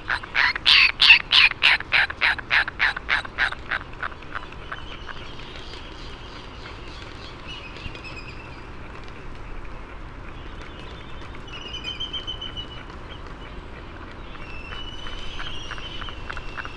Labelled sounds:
White Tern (Gygis alba)
- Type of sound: call